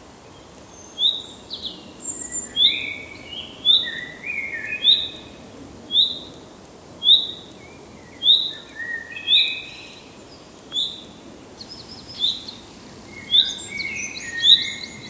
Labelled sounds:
Common Chaffinch (Fringilla coelebs)
- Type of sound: call